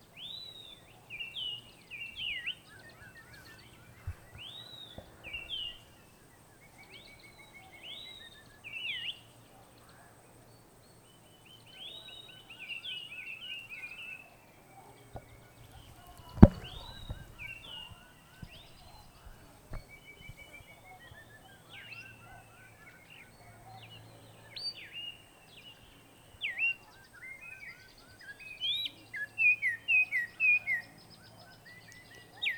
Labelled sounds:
Spotted Palm Thrush (Cichladusa guttata)
- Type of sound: song